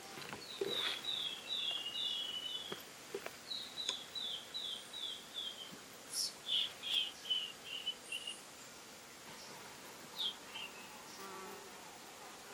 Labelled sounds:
Dusky-capped Woodcreeper (Lepidocolaptes fuscicapillus)
- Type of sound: song
- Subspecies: layardi
- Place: Sinop, Cascalheiras - Mato Grosso, Brazil
- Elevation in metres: 340
- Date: 2022-09-18 7:15
- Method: in the hand
- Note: Região de mata secundária, com terreno cascalhoso e floresta baixa com algumas áreas descobertas. Seria um Lepdocolaptes layardi (Arapaçu de listras brancas do leste)?